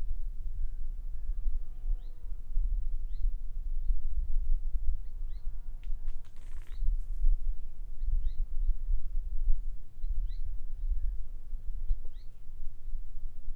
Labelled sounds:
Black-tailed Trainbearer (Lesbia victoriae)
- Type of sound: flight call, tail clipping
- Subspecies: victoriae
- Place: bosque comuna Tola Chica, cerro Ilaló, prov. Pichincha, Ecuador
- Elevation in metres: 3100
- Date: 2016-11-25 07:00